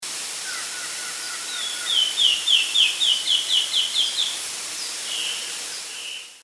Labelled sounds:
Rufous Gnateater (Conopophaga lineata)
- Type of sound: song
- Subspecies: vulgaris
- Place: Itatiaia National Park. Agulhas Negras road, Brazil
- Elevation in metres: 1800
- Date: 1997-05-10 06:06
- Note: High altitude montane forest. Natural. This is the slow song heard in the northeast of the range of this subspecies